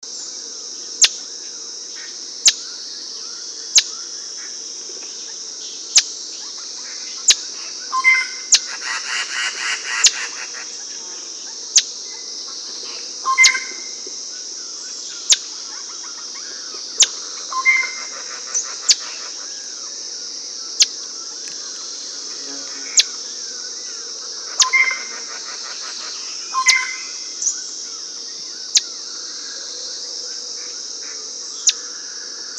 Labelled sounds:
Scaly-breasted Cupwing (Pnoepyga albiventer)
- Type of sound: call
- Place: Yongkala side-valley, Bhutan
- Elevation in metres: 1500
- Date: 2019-11-15 06:51
- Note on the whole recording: ID not certain. Bird remained inside cover throughout the period that it called